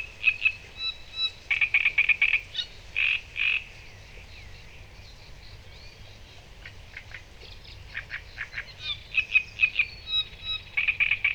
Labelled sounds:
Great Reed Warbler (Acrocephalus arundinaceus)
- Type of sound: song